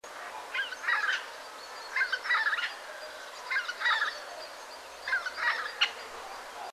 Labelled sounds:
Eurasian Jay (Garrulus glandarius)
- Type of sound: mimcry
- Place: Warszawa (near Warsaw), Warszawa, Masovian Voivodeship, Poland
- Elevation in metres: 70
- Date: 2014-03-07 11:30
- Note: Mimicry of White-fronted Goose